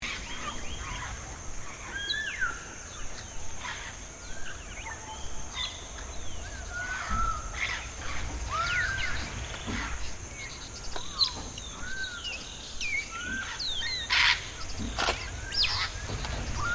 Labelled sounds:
Grey Parrot (Psittacus erithacus)
- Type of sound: song
- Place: Lobeke National Park, Gran Savanna, platform, Cameroon
- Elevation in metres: 400
- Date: 2019-03-14 17:00
- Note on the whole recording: Probably? same group as XC492336